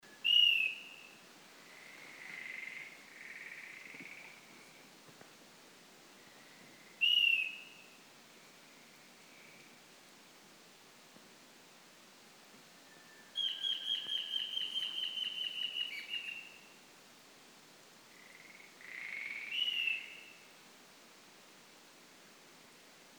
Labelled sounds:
Perija Antpitta (Grallaria saltuensis)
- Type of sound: call, song
- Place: Sabana Rubia, Perijá, mpio. Manaure, depto. Cesar, Colombia
- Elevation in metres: 2900
- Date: 2016-05-11 16:00